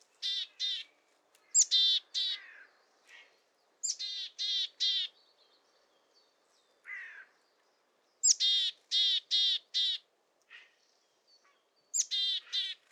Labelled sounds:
Willow Tit (Poecile montanus)
- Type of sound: call
- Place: Grande-Rivière Château, Jura, Bourgogne-Franche-Comté, France
- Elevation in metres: 900
- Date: 2021-04-02 14:00